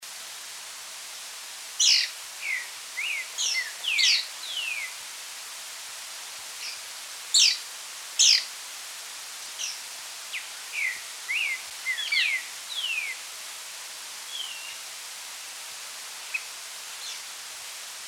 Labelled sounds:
White-bearded Manakin (Manacus manacus)
- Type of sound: call
- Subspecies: abditivus
- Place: Finca La Magnolia, Corregimiento Totumo, Ibague, Tolima, Colombia
- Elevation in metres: 1000
- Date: 1999-08-08 09:00
- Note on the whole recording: Also Saltator striatipectus